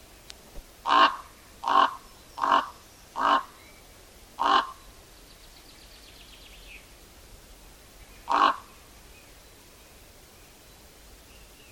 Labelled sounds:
Northern Raven (Corvus corax)
- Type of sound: call